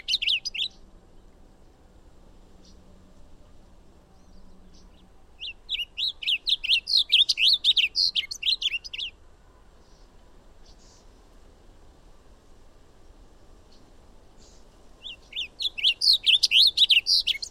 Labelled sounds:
Blue Grosbeak (Passerina caerulea)
- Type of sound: song